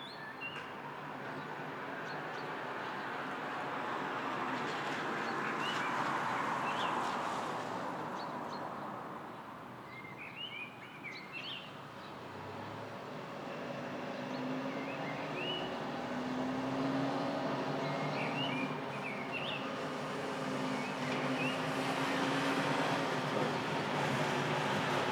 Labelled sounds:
Common Blackbird (Turdus merula)
- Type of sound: song